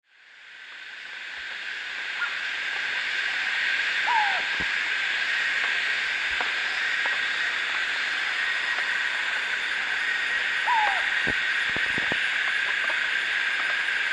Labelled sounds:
Bornean Banded Pitta (Hydrornis schwaneri)
- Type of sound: song
- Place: Danum Valley, Sabah, Borneo, Malaysia
- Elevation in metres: 240